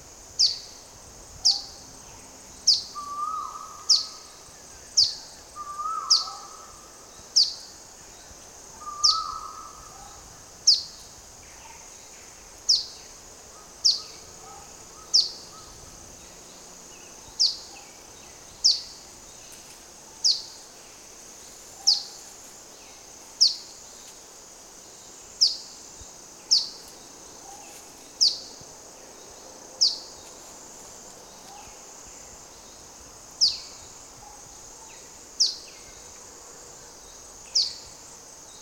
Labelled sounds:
Brown Prinia (Prinia polychroa)
- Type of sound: call
- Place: Entrance Road, Sakaerat Environmental Research Station, Thailand
- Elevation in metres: 360
- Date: 2014-03-10 18:30
- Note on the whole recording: 3 birds present. One calling in grasses, in open deciduous forest along access road